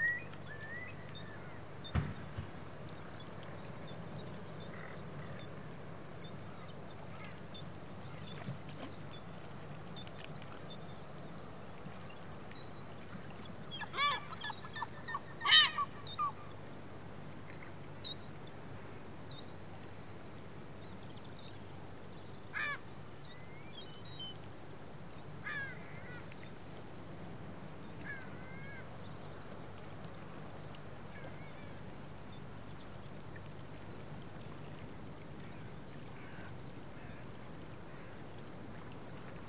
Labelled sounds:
Lesser Black-backed Gull (Larus fuscus)
- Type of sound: flight call